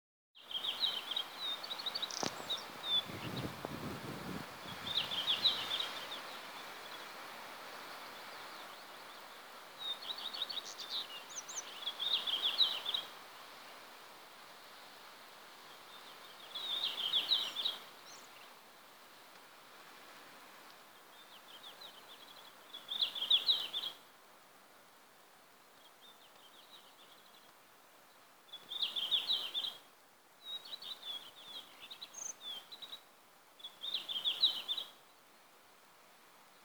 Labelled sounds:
Red-flanked Bluetail (Tarsiger cyanurus)
- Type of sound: song
- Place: Jilliebe Storbatjevárrie, Arjeplog Municipality, Norrbottens län, Sweden
- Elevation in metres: 700
- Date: 2019-07-02 06:03
- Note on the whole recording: Southern slope of the mountain. A young (second calendar year) male is singing. About 200 meters away, a bit higher up at the slope, an other young Red-flanked bluetail is singing at the same time. You can hear it in the background